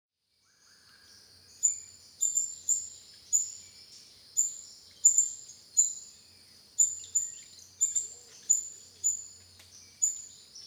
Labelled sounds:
Rufous Fantail (Rhipidura rufifrons)
- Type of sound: call
- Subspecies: intermedia
- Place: Paluma Range National Park, Queensland, Australia
- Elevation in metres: 900
- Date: 2022-02-11 07:30